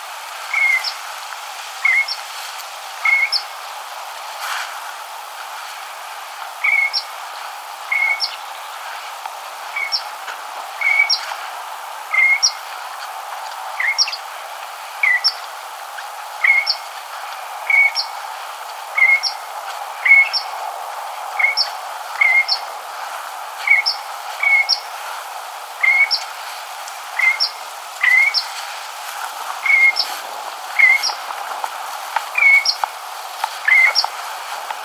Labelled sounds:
Great Grey Shrike (Lanius excubitor)
- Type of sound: song